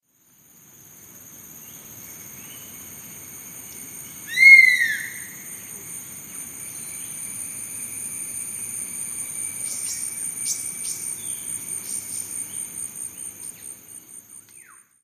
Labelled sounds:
Crested Serpent Eagle (Spilornis cheela)
- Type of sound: call
- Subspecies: malayensis
- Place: Petaling (near Shah Alam), Selangor, Malaysia
- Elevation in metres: 60
- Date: 2018-12-26 17:30